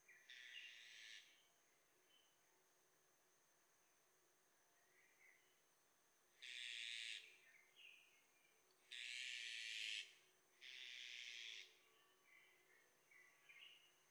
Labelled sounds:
Azure-winged Magpie (Cyanopica cyanus)
- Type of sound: alarm call, call
- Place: Century Park, Shanghai, Pudong, China
- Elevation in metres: 10
- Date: 2019-07-07 05:57